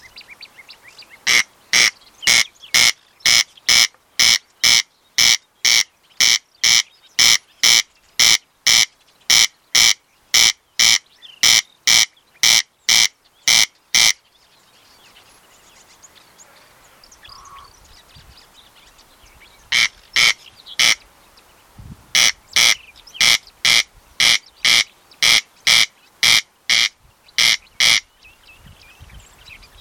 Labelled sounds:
Corn Crake (Crex crex)
- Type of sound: song
- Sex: male
- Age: adult
- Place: Iška Loka, Ig, Ljubljana, Slovenia
- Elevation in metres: 300
- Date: 2023-05-21 09:00